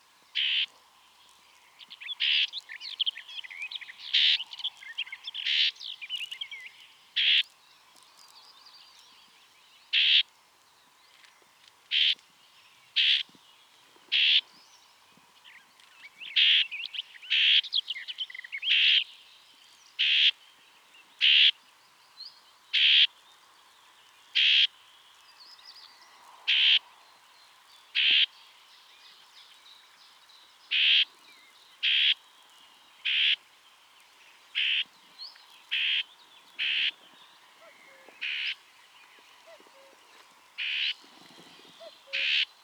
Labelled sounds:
Common Whitethroat (Curruca communis)
- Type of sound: call, "tcherr"
- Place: Moisson, Yvelines, Île-de-France, France
- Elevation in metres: 30
- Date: 2018-05-01 08:00